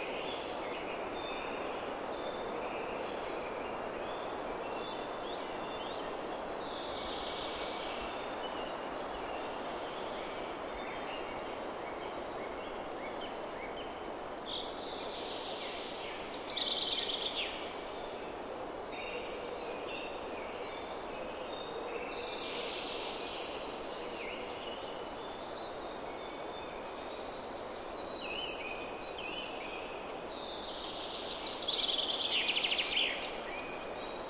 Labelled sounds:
Hazel Grouse (Tetrastes bonasia)
- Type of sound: song